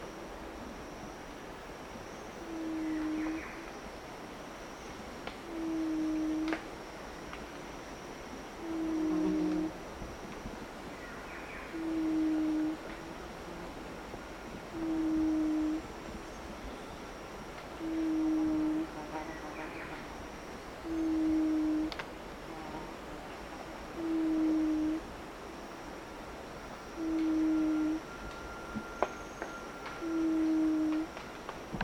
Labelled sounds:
Ruddy Quail-Dove (Geotrygon montana)
- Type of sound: song
- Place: San Joaquin (near Puerto Ustarez), Mamore, Departamento del Beni, Bolivia
- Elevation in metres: 140
- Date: 2022-01-29 07:29